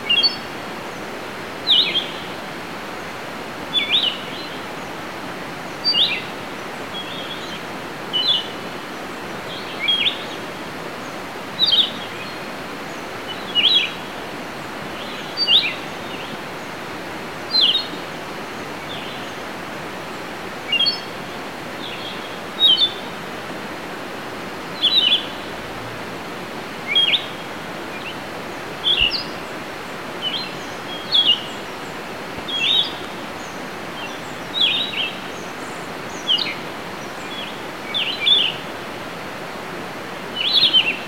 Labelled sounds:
Andean Solitaire (Myadestes ralloides)
- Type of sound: song